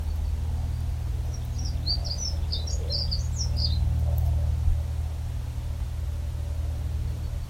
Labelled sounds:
Dunnock (Prunella modularis)
- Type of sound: song, subsong
- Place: Meißen (near Moritzburg), Dresden, Sachsen, Germany
- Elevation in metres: 180
- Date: 2020-03-14 14:30